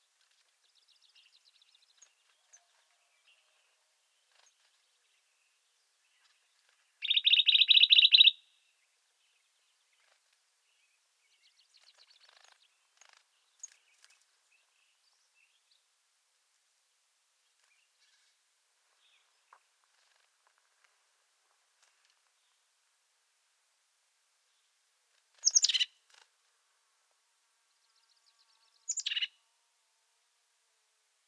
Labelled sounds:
Juniper Titmouse (Baeolophus ridgwayi)